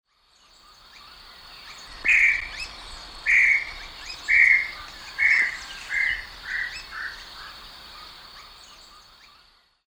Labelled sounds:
Tataupa Tinamou (Crypturellus tataupa)
- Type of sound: song
- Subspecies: inops
- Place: Zamora-Chinchipe: Zumba area, Ecuador
- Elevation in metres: 900